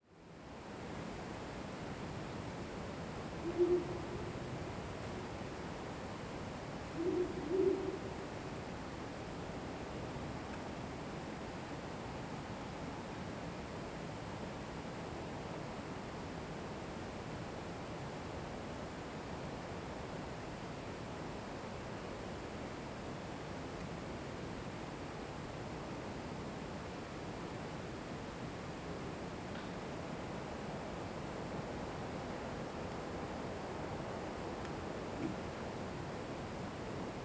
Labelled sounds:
Ural Owl (Strix uralensis)
- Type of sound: male song(compound hooting)
- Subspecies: japonica
- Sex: male
- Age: adult
- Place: Suburbs of Sapporo, Hokkaido, Japan
- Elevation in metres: 20
- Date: 2022-04-29 21:13
- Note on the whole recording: HPF. Amplified. After an atypical song ( start with hohoho 0:03), a typical song( start with ho-o 0:57) is heard